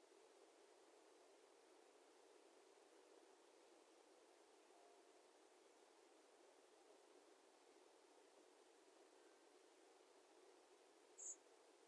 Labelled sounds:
Common Blackbird (Turdus merula)
- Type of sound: call